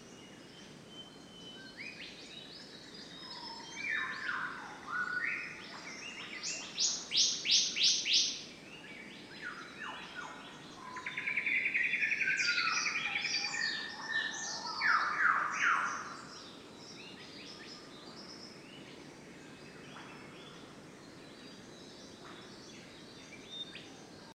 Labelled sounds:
Rufous Scrubbird (Atrichornis rufescens)